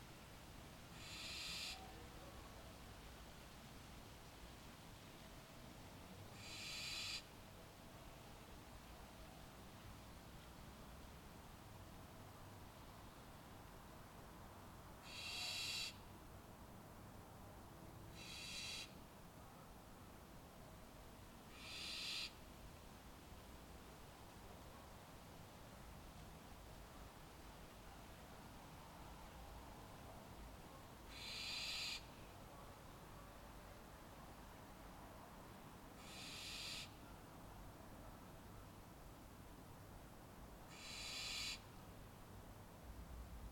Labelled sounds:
Western Barn Owl (Tyto alba)